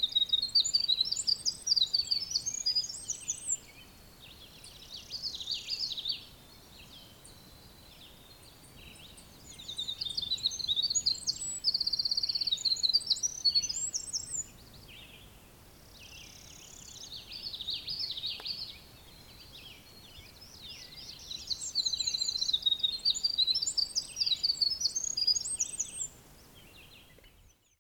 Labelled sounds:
Winter Wren (Troglodytes hiemalis)
- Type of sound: song